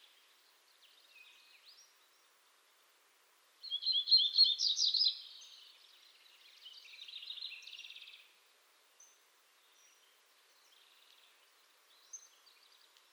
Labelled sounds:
Audubon's Warbler (Setophaga auduboni)
- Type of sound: song